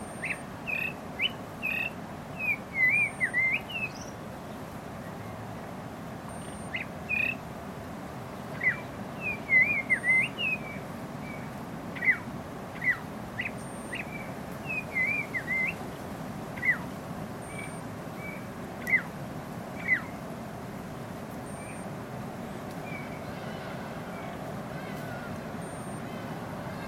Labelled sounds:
Red-capped Robin-Chat (Cossypha natalensis)
- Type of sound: song
- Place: Nahoon Nature Reserve, South Africa
- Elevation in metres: 10
- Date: 2015-06-02 09:00
- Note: Soft call given from within a dense thicket in indigenous forest. Includes mimicry of Black-headed Oriole and Greater Honeyguide